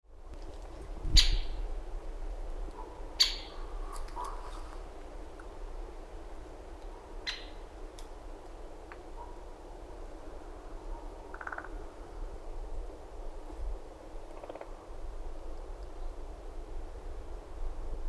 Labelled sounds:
Great Spotted Woodpecker (Dendrocopos major)
- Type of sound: aggression call, call, drumming
- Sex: female, male
- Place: Gmina Lipowiec Kościelny (near Cegielnia Lewicka), mławski, mazowieckie, Poland
- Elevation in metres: 160
- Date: 2017-01-31 11:00
- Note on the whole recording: Recordings (XC351729, XC351730, XC351731, XC352238, XC352369, XC352430, XC352433,XC352434, XC352436, XC352438, XC352439, XC354837, XC354838, XC354839, XC354840, XC354841, XC354842, XC354843) made in the winter territory of Great Spotted Woodpecker pair. Centre of the territory is a group of eight poplars in a coniferous forest (pine and larch) with addition of birches and willows. In poplars two hollows can be found. One male and two-three femals are observed in the territory. One of the females is a territorial female, she is accepted by the male (drumming and defending territory together). The male feeding on the larch. Three females nearby. 0:11.1, 0:14.2, 0:21.0 – territorial female drumming on a thin larch branch. 0:20.5 – one of the other female feeding and the other female drums on a larch trunk and then flies to a nearby poplars, at 00:33.2 - she drums. 1:08.0 - after a while the other females fly towards the drumming female, calling. 1:12.3 - male’s call. 1:35.1 - two undefinied females coming back and feeding nearby. 1:40.5 – male’s call while feeding on the cone (‘kik’ and croaking call). 1:59.8, 2:04.1 – male drumming quietly on a larch trunk. 2:13.0, 2:22.6 – female drumming quietly on a poplar (probably intruder). 2:31.0 – male attempts to drum and then drives the female away from the poplar (at 2:36.7)